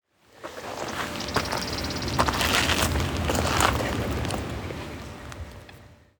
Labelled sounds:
Belding's Yellowthroat (Geothlypis beldingi)
- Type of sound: call
- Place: Todos Santos, La Paz, Baja California Sur, Mexico
- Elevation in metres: 10
- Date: 2023-02-19 14:32
- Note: Rattle from waters edge in vegitation, possibly the same bird as XC785343